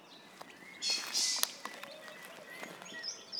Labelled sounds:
Golden Pheasant (Chrysolophus pictus)
- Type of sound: call
- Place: Chengdu, Sichuan, China
- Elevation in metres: 2100
- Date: 2023-05-02 07:00